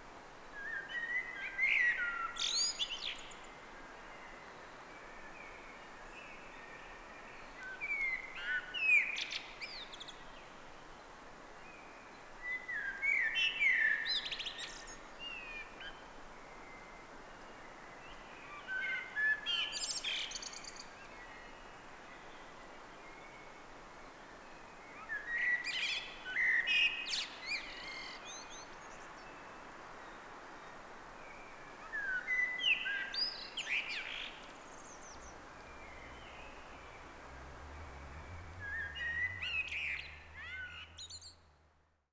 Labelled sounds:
Common Blackbird (Turdus merula)
- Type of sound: song